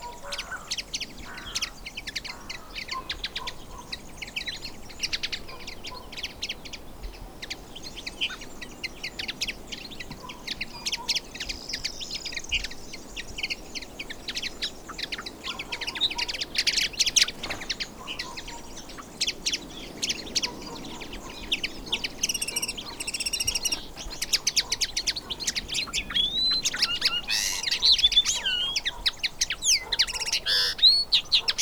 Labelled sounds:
Common Linnet (Linaria cannabina)